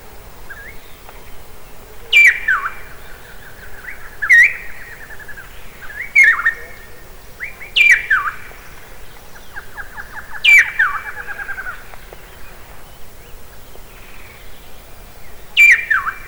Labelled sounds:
Rosy Thrush-tanager (Rhodinocichla rosea)
- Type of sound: song